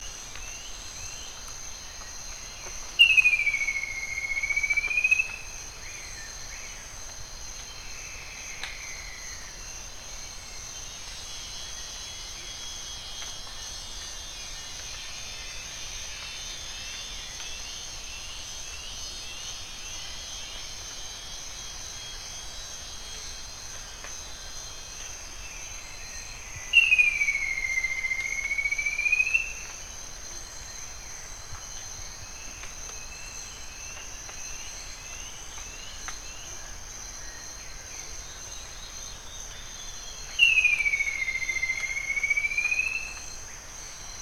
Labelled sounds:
Rufous-capped Antthrush (Formicarius colma)
- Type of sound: song
- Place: Carajás, Aguas Claras area, Pará, Brazil
- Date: 2005-01-13 06:00
- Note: ID certainty 100%. (Archiv. tape 353 side A track 9 seq. A)